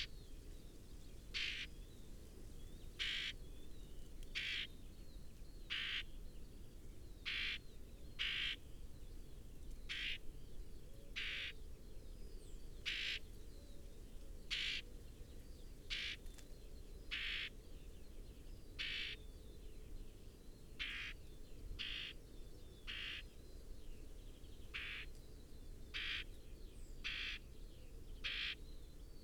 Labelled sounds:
Common Whitethroat (Curruca communis)
- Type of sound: call